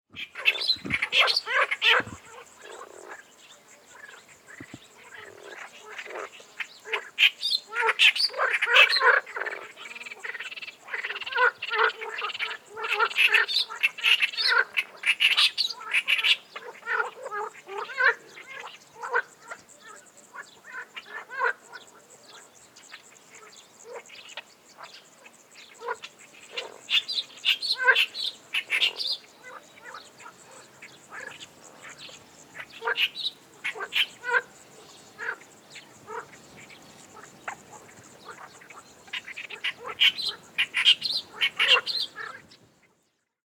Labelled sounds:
Clamorous Reed Warbler (Acrocephalus stentoreus)
- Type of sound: song
- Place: (Laein) لائین, استان خراسان رضوی, Iran
- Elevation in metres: 850
- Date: 2022-05-05 13:35